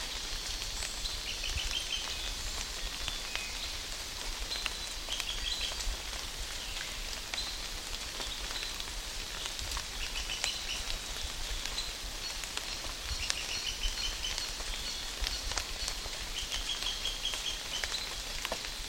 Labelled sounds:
Scale-crested Pygmy Tyrant (Lophotriccus pileatus)
- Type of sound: song
- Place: Toro 1000 camp, Saslaya BOSAWAS, Nicaragua
- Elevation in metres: 1000
- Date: 2015-04-19 07:00
- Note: Primary forest. Some rain in the background